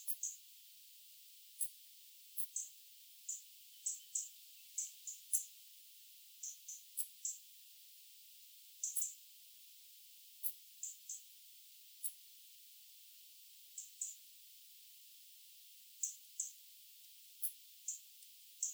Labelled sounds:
European Robin (Erithacus rubecula)
- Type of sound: call